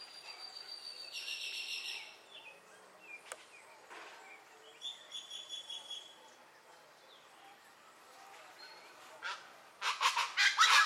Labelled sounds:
Plain Chachalaca (Ortalis vetula)
- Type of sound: song